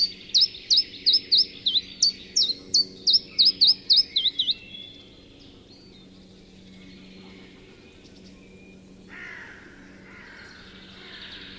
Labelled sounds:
Common Chiffchaff (Phylloscopus collybita)
- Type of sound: song